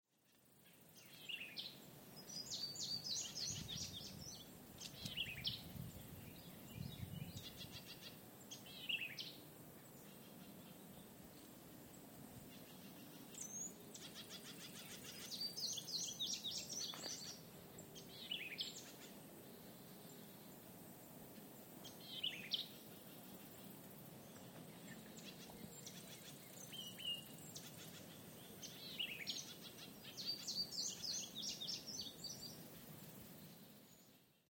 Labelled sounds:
Indigo Bunting (Passerina cyanea)
- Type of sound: song
- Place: Austin, Travis County, Texas, United States
- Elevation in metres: 130
- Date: 2020-07-17 11:30